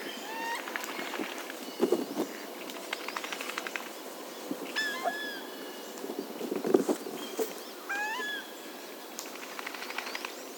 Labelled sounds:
Wood Duck (Aix sponsa)